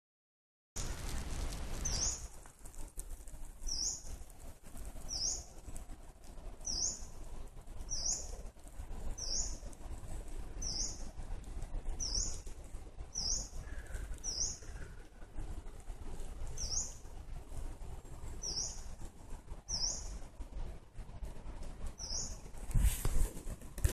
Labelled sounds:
Yellow-browed Warbler (Phylloscopus inornatus)
- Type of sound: call
- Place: Roccafranca, Provincia di Brescia, Lombardia, Italy
- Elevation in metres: 80
- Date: 2015-10-16 10:30